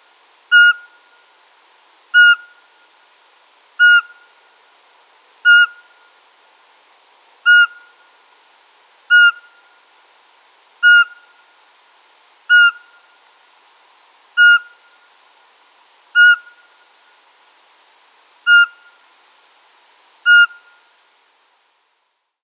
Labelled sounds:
Eurasian Pygmy Owl (Glaucidium passerinum)
- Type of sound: song